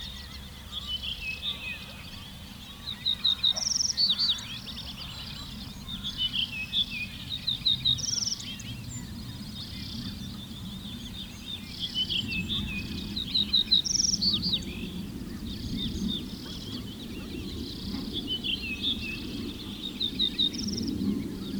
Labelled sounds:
Redwing (Turdus iliacus)
- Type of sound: song